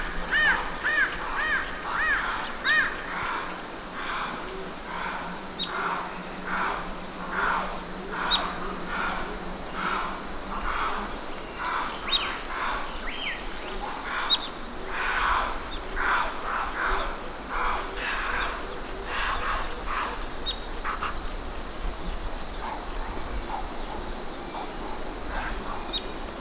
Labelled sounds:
Buff-headed Coucal (Centropus milo)